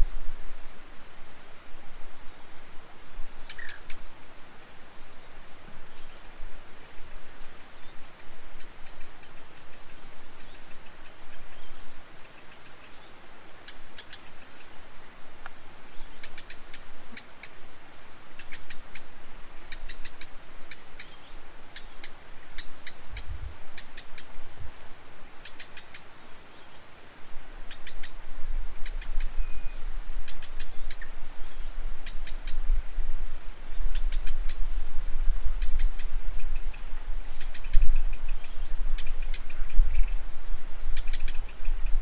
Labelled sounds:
Antioquia Wren (Thryophilus sernai)
- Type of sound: call